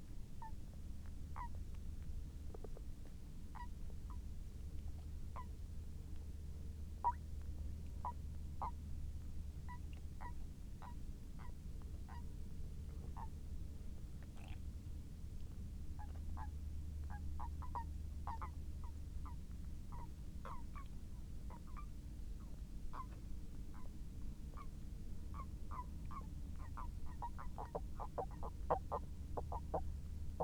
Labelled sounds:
Common Toad (Bufo bufo)
- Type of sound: advertisement call